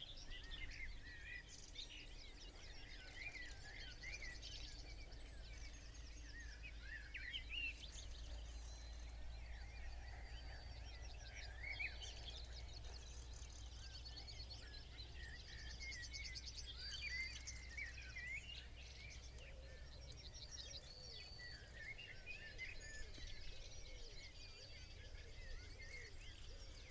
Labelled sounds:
Yellowhammer (Emberiza citrinella)